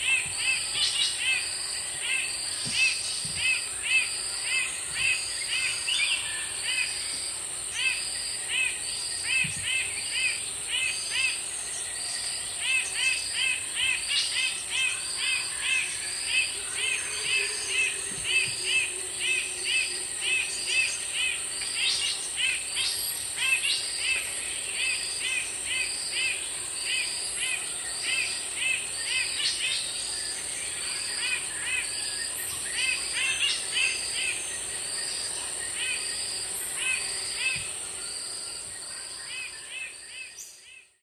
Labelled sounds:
Grey-eyed Bulbul (Iole propinqua)
- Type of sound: call
- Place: Khammouane Province, Laos
- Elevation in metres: 220
- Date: 2019-05-12 10:30